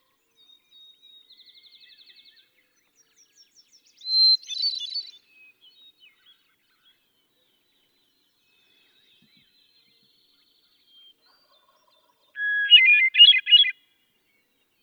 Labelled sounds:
Hermit Thrush (Catharus guttatus)
- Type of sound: song